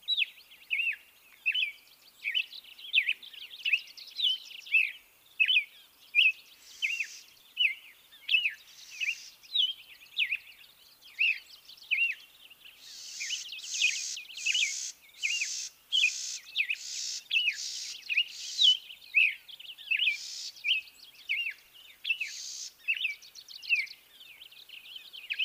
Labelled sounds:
Hepatic Tanager (Piranga hepatica)
- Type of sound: song